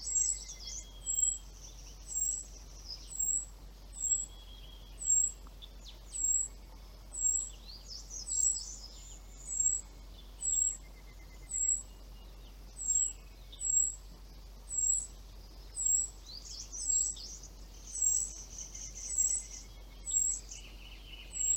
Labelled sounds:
Rufous-bellied Niltava (Niltava sundara)
- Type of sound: call